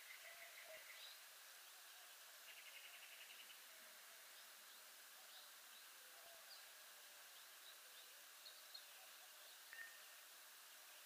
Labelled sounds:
Belding's Yellowthroat (Geothlypis beldingi)
- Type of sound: call